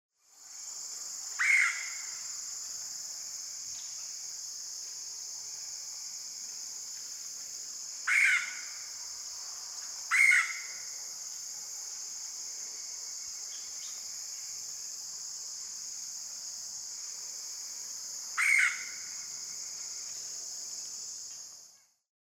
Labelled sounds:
Red-headed Woodpecker (Melanerpes erythrocephalus)
- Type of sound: call
- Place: Land Between the Lakes NRA, Kentucky, United States
- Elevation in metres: 190
- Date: 2014-10-08 11:19